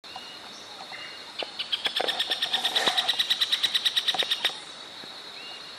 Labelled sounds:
Little Woodpecker (Veniliornis passerinus)
- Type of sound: song
- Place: Tabapuã, Cocalzinho de Goiás, Goiás, Brazil
- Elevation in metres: 1100
- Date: 2017-01-18 07:16